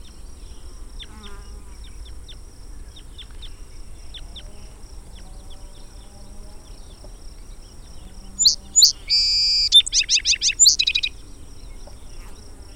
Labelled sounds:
Song Sparrow (Melospiza melodia)
- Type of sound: song